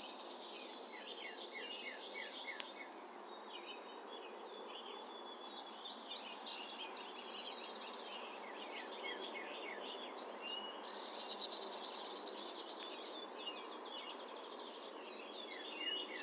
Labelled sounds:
Prairie Warbler (Setophaga discolor)
- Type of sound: song